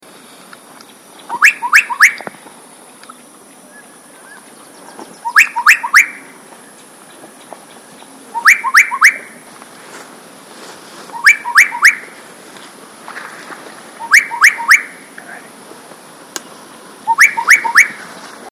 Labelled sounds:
Doherty's Bushshrike (Telophorus dohertyi)
- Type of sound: song
- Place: Ruhija, Bwindi Impenetrable Forest, Kisoro, Western Region, Uganda
- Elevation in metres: 2400
- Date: 2014-01-20